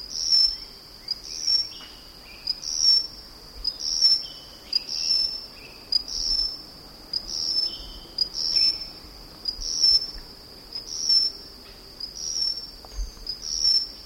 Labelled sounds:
Buru Bush Warbler (Locustella disturbans)
- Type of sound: song